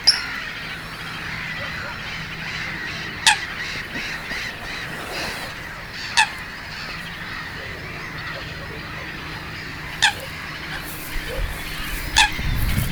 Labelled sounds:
Eurasian Coot (Fulica atra)